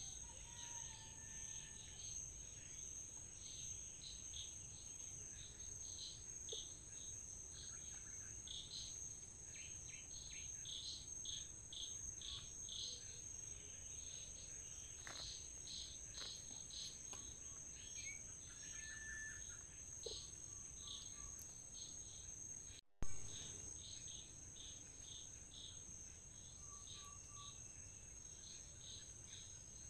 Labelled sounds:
African Pitta (Pitta angolensis)
- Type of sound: call